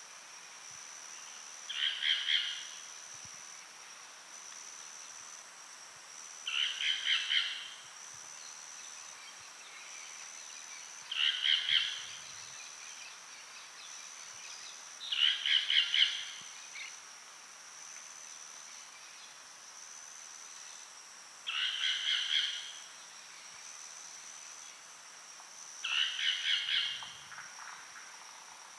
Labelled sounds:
Pernambuco Foliage-gleaner (Automolus lammi)
- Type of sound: song